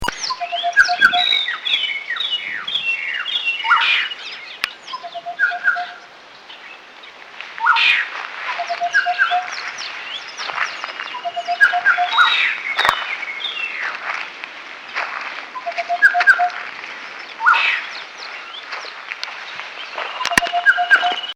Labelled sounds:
Black-headed Gonolek (Laniarius erythrogaster)
- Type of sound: call
- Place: Lake Hago, Akagera NP, Rwanda
- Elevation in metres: 1279
- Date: 2010-11-21 13:31